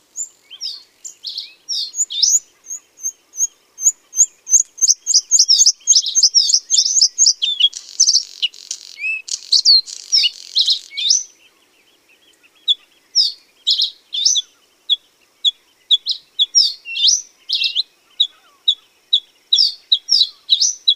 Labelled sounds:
Bluethroat (Luscinia svecica)
- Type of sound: song